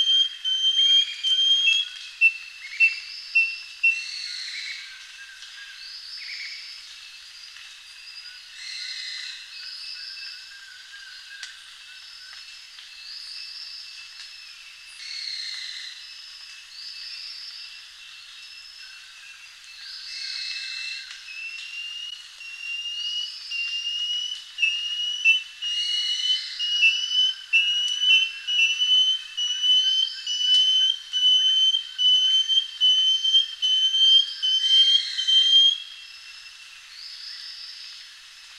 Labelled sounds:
Banded Antbird (Dichrozona cincta)
- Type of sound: song